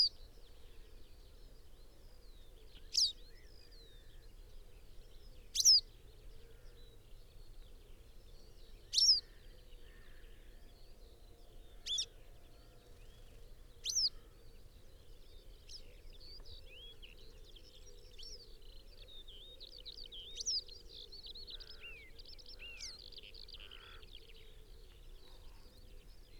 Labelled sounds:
Western Yellow Wagtail (Motacilla flava)
- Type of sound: call
- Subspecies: flavissima
- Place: Ryedale District (near West Lutton), North Yorkshire, England, United Kingdom
- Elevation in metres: 90
- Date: 2018-07-13 06:19